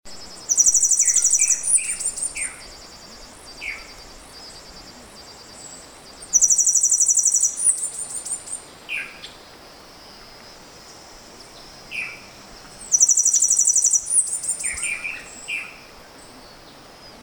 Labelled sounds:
Temminck's Seedeater (Sporophila falcirostris)
- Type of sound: song
- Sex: male
- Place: Tapiraí, São Paulo, Brazil
- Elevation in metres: 950
- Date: 2009-12-27 09:00